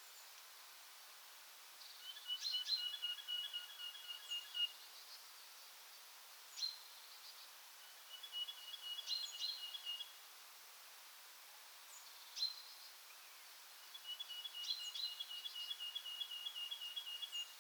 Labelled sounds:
Krüper's Nuthatch (Sitta krueperi)
- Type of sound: song